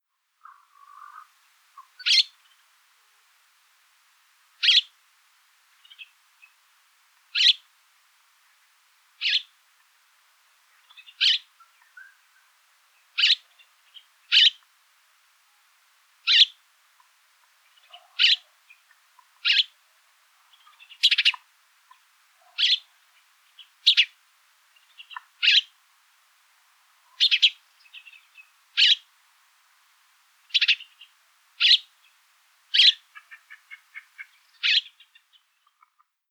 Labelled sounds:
Southern Grey-headed Sparrow (Passer diffusus)
- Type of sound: call
- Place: Klerksdorp, Southern DC, North West, South Africa
- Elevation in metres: 1400
- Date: 2018-08-01 06:30
- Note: Calling from tree in thick thornveld. Noise reduced